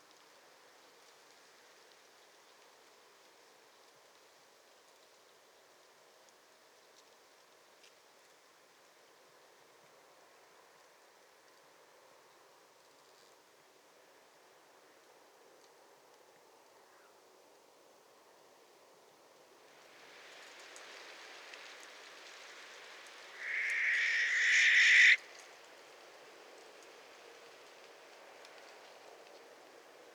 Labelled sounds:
Western Barn Owl (Tyto alba)